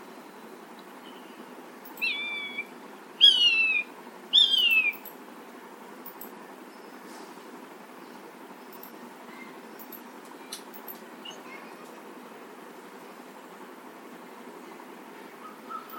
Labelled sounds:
Shikra (Accipiter badius)
- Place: Dankuni, Hooghly, West Bengal, India
- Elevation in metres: 10
- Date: 2020-03-24 10:00